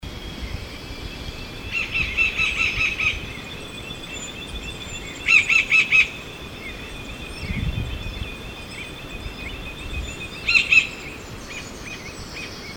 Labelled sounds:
Northern Mountain Cacique (Cacicus leucoramphus)
- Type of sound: call
- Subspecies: leucoramphus
- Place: Napo: pass of Cord. de los Guacamayos, Ecuador
- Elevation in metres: 2300
- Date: 1991-09-04 06:30